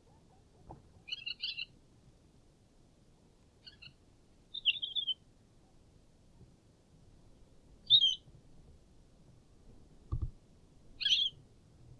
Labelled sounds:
Asian Crimson-winged Finch (Rhodopechys sanguineus)